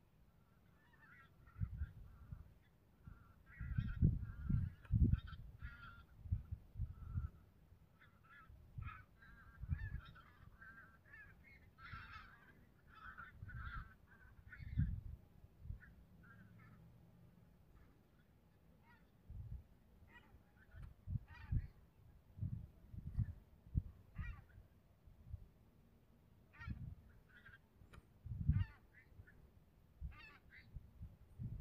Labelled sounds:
Tundra Bean Goose (Anser serrirostris)
- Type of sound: call